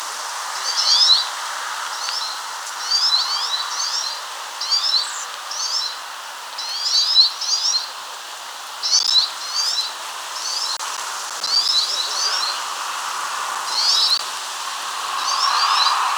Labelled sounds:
Common Redpoll (Acanthis flammea)
- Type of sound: alarm call, call
- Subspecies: rostrata
- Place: Northeastern Region, Iceland
- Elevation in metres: 280
- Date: 2018-07-31 06:00